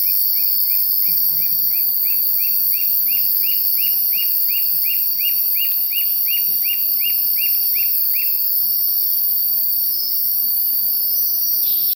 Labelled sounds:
Rusty-breasted Nunlet (Nonnula rubecula)
- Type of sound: song